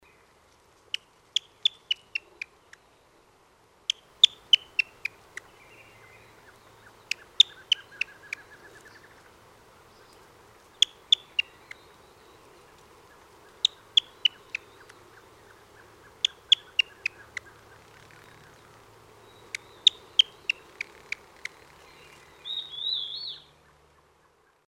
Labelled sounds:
Pearly-vented Tody-Tyrant (Hemitriccus margaritaceiventer)
- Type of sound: song, simple song
- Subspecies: wuchereri
- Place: Chapada do Araripe. National Forest above Barbalha, Brazil
- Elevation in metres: 900
- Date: 2001-11-15 07:32